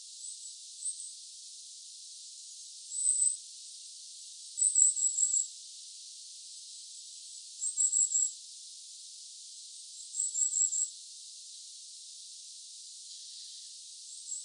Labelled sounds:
Goldcrest (Regulus regulus)
- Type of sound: call